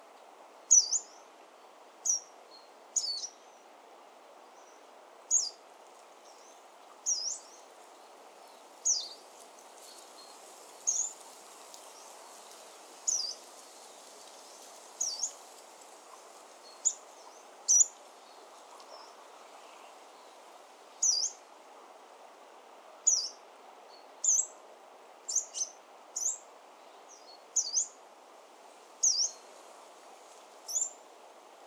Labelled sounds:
Yellow-browed Warbler (Phylloscopus inornatus)
- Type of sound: agitation?, call
- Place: Holmögadd, Västerbottens län, Sweden
- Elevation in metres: 0
- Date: 2018-09-09 09:00